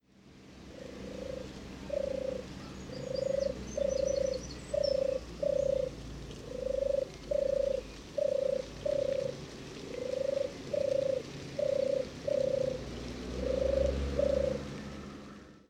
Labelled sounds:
European Turtle Dove (Streptopelia turtur)
- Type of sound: song
- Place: Antifer, France
- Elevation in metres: 20
- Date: 2022-06-09 18:42